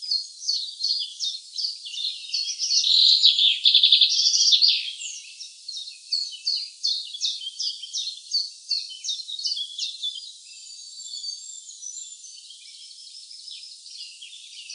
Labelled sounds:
Goldcrest (Regulus regulus)
- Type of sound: song